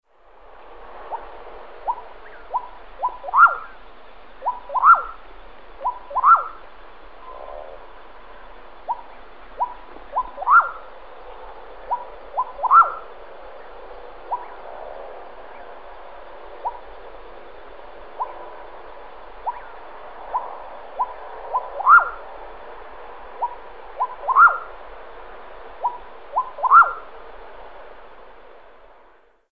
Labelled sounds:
Pauraque (Nyctidromus albicollis)
- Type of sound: song
- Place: Estancia Puerto, Ituzaingo, Corrientes, Argentina
- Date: 1989-09-15